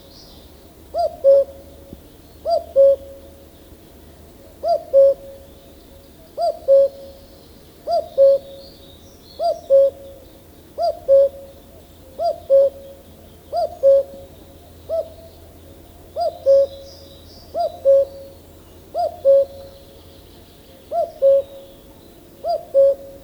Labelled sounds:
Common Cuckoo (Cuculus canorus)
- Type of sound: song